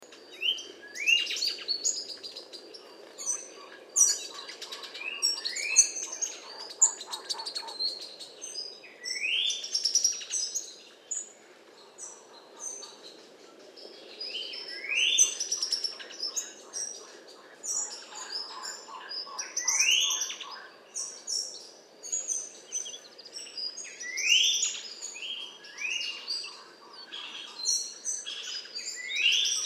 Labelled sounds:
Cinnamon-bellied Saltator (Saltator grandis)
- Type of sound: duet
- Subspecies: vigorsii
- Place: Tecuitata (pueblo), Nayarit, Mexico
- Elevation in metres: 500
- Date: 2019-04-28 08:22
- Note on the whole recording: three counter-dueting pairs among which I shifted several times, each pair with one doing the high chatter and the other the loud whistle; singing at medium height in disturbed forest near coffee plantations